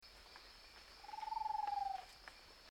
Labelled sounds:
Choco Screech Owl (Megascops centralis)
- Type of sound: song
- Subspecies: centralis
- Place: Loma Alta, Guayas, Ecuador
- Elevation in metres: 250
- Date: 2006-10-08